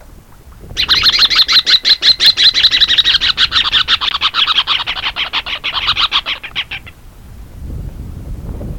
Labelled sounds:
Ecuadorian Rail (Rallus aequatorialis)
- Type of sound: duet, song
- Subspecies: aequatorialis
- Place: Cotopaxi NP, Pichincha, Ecuador
- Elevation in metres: 3800
- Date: 1998-09-03